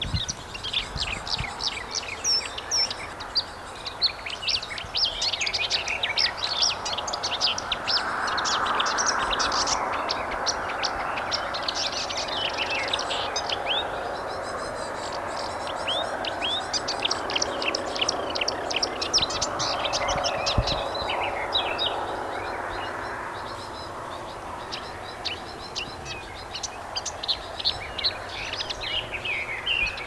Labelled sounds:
Marsh Warbler (Acrocephalus palustris)
- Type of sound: song
- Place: Gedser, Kroghage, Denmark
- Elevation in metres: 2
- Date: 2014-06-25 06:49